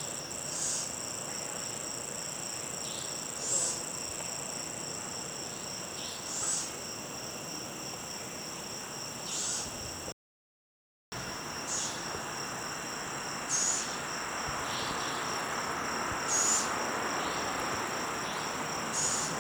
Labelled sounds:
Collared Scops Owl (Otus lettia)
- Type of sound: begging call